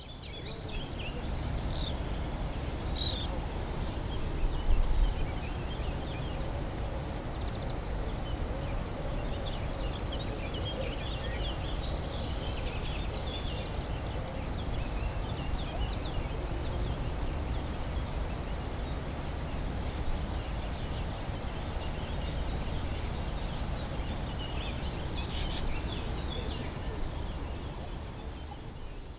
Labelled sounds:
Sand Martin (Riparia riparia)
- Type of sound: alarm call, call
- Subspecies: riparia
- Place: Pougny-Gare, Pougny, Ain, France
- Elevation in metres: 340
- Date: 2013-07-13 09:00
- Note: Near breeding site